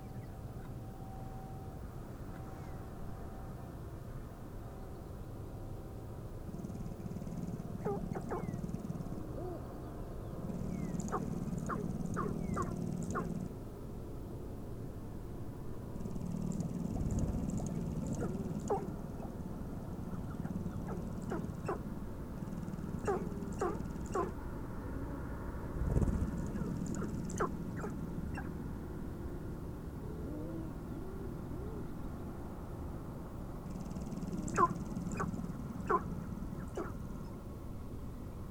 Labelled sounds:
Sharp-tailed Grouse (Tympanuchus phasianellus)